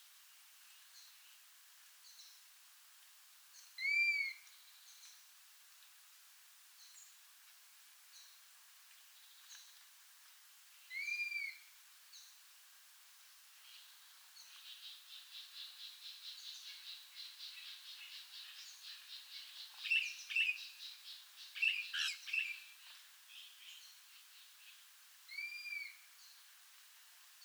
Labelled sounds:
Dusky-capped Flycatcher (Myiarchus tuberculifer)
- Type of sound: call